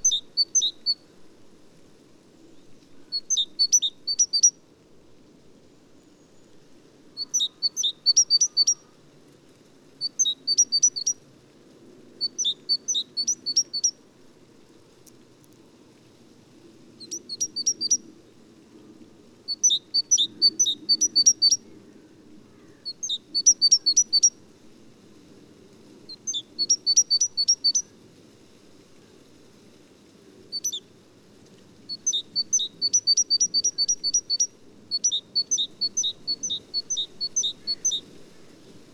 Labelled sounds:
Great Tit (Parus major)